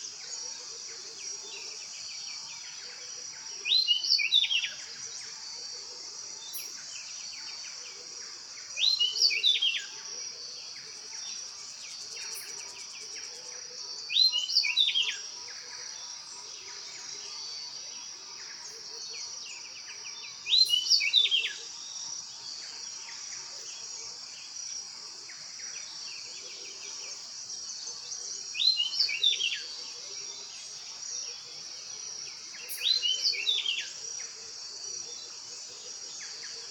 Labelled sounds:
Rufous-breasted Wren (Pheugopedius rutilus)
- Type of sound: song